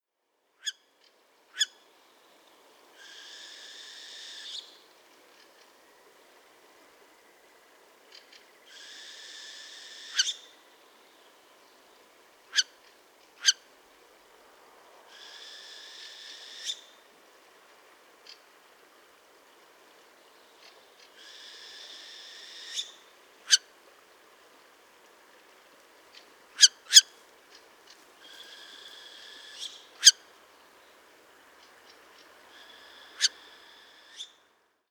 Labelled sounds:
Northern Hawk-Owl (Surnia ulula)
- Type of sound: alarm call
- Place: Järpen, Åre Municipality, Jämtlands län, Sweden
- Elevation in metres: 320
- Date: 2015-05-17 07:00
- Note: adult alarming near nest